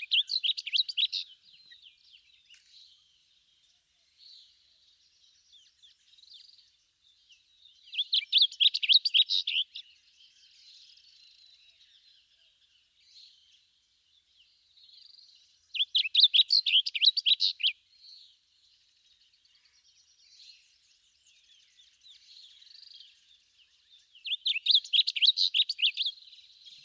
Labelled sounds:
Blue Grosbeak (Passerina caerulea)
- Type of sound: song